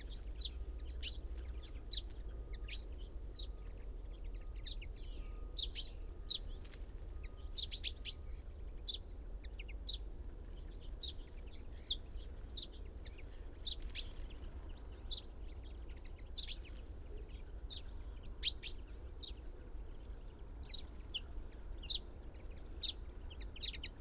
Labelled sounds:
European Goldfinch (Carduelis carduelis)